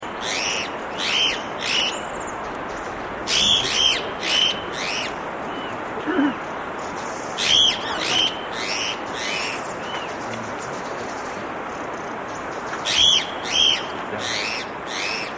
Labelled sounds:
Slaty-headed Parakeet (Psittacula himalayana)
- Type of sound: song
- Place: Great Himalayan NP, Himachal Pradesh, India
- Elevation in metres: 3000
- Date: 2003-04-12 11:00